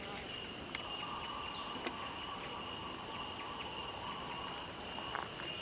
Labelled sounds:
Spot-winged Wood Quail (Odontophorus capueira)
- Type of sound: song
- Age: adult
- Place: PN Iguacu, Parana state, Brazil
- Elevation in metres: 220
- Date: 2023-11-22 10:26
- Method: in the hand